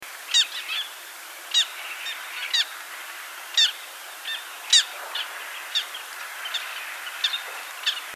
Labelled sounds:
Saunders's Gull (Chroicocephalus saundersi)
- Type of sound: flight call
- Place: Yangkou mudflats, Nantong Shi, Jiangsu Sheng, China
- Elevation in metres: 0
- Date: 2016-05-05 12:27